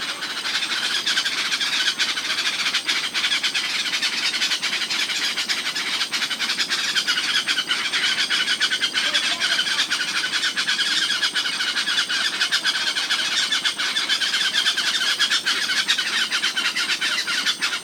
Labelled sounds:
Roviana Rail (Hypotaenidia rovianae)
- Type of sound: song